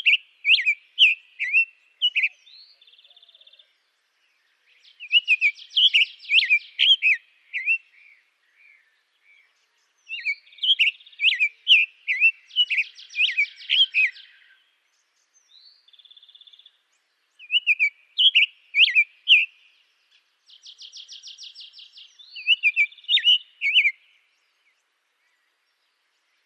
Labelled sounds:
Summer Tanager (Piranga rubra)
- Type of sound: song